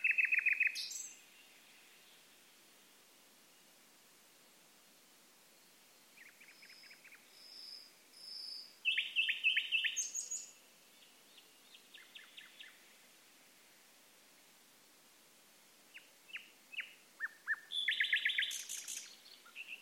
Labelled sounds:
Common Nightingale (Luscinia megarhynchos)
- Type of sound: song